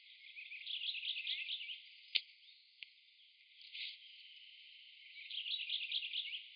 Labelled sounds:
Purple Finch (Haemorhous purpureus)
- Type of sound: song
- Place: Montana de Oro State Park, CA, United States
- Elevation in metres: 20
- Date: 2018-03-31 11:30
- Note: Recording filtered and cropped Singing from top of eucalyptus and oaks along creek